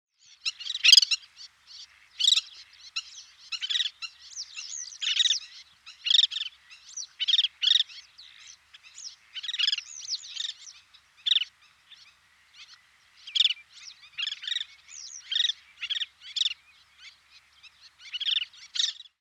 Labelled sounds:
Collared Pratincole (Glareola pratincola)
- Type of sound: song
- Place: Delta de l'Ebre, Tarragona, Catalonia, Spain
- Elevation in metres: 0
- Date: 2022-10-06 09:00